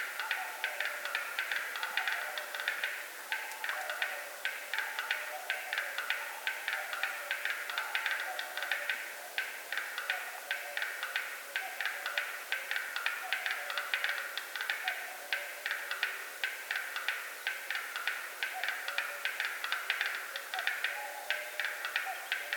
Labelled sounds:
Black-billed Capercaillie (Tetrao urogalloides)
- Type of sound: call